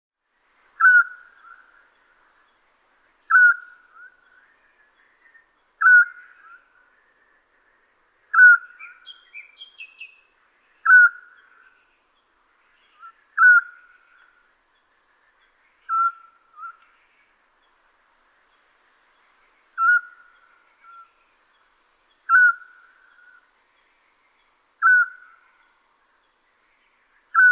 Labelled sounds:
Eurasian Scops Owl (Otus scops)
- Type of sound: duet
- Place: Sharyn river hunting cabins, Kazakhstan
- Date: 2023-05-18 20:30